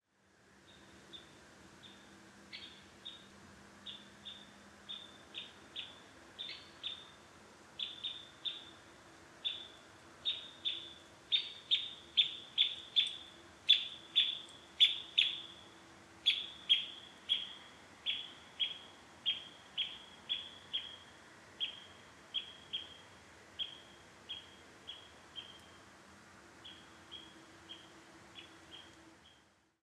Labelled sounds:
Parrot Crossbill (Loxia pytyopsittacus)
- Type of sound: flight call
- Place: Kåddis, Umeå, Västerbottens län, Sweden
- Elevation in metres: 60
- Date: 2023-10-03 09:00
- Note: SNR 46dB (ISO/ITU). Call type N21